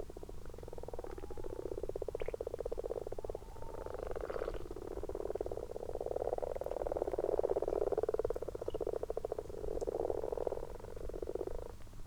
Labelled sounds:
Common Frog (Rana temporaria)
- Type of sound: advertisement call